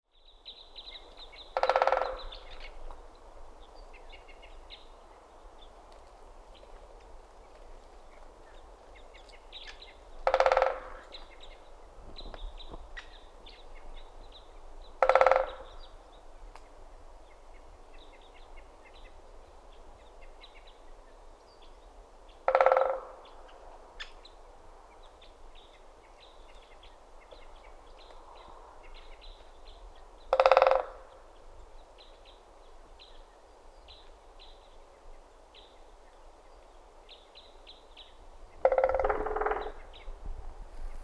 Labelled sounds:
Great Spotted Woodpecker (Dendrocopos major)
- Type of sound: drumming
- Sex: female, male
- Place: Gmina Lipowiec Kościelny (near Cegielnia Lewicka), mławski, mazowieckie, Poland
- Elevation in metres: 150
- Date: 2017-01-22 11:30
- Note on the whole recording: Recordings (XC351729, XC351730, XC351731, XC352238, XC352369, XC352430, XC352433,XC352434, XC352436, XC352438, XC352439, XC354837, XC354838, XC354839, XC354840, XC354841, XC354842, XC354843) made in the winter territory of Great Spotted Woodpecker pair. Centre of the territory is a group of eight poplars in a coniferous forest (pine and larch) with addition of birches and willows. In poplars two hollows can be found. One male and two-three femals are observed in the territory. One of the females is a territorial female, she is accepted by the male (drumming and defending territory together). Continuation XC352438. After driving away the intruder, territorial female comes back and drums together with male on two nearby poplars